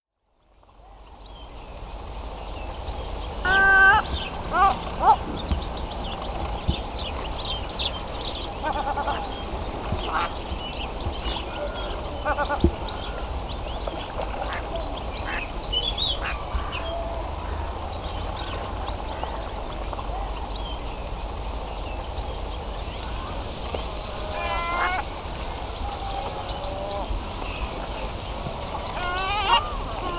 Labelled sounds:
Yellow-legged Gull (Larus michahellis)
- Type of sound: flight call
- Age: adult
- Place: Roggiano Gravina, Province of Cosenza, Calabria, Italy
- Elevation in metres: 140
- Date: 2022-02-13 10:45